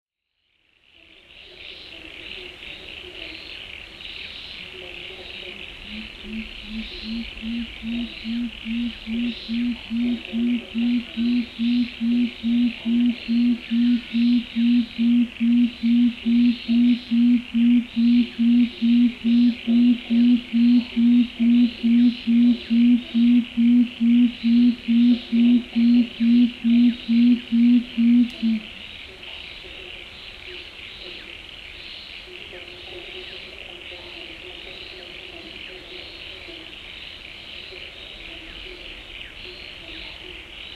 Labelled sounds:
Tawny Frogmouth (Podargus strigoides)
- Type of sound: song
- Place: Kings Plains National Park, New South Wales, Australia
- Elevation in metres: 900
- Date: 2018-09-11 05:00